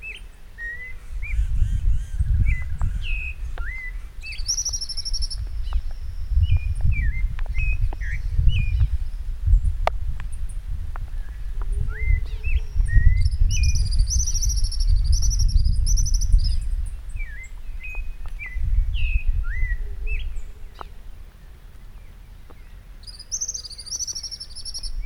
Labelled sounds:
Tropical Kingbird (Tyrannus melancholicus)
- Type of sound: song